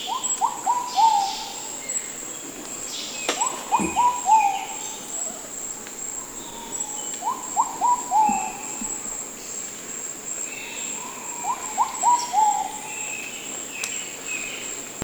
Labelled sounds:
Ruddy Pigeon (Patagioenas subvinacea)
- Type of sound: song